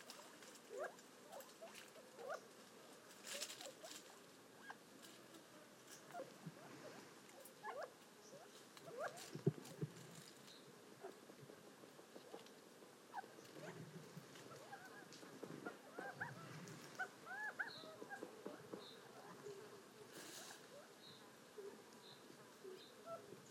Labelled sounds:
Gambel's Quail (Callipepla gambelii)
- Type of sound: call